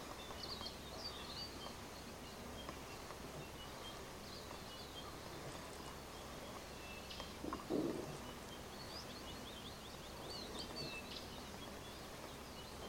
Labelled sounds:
Fan-tailed Gerygone (Gerygone flavolateralis)